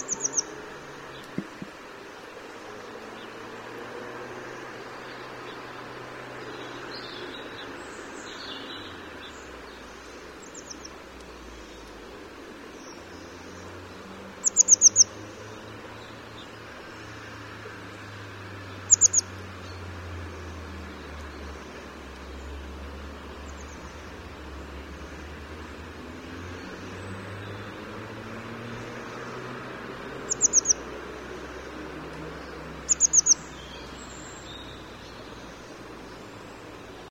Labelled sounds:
Eurasian Blue Tit (Cyanistes caeruleus)
- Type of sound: call